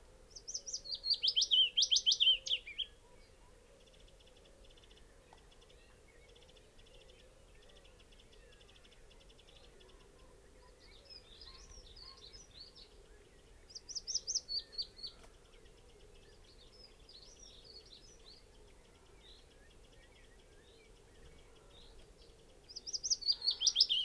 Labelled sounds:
Willow Warbler (Phylloscopus trochilus)
- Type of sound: song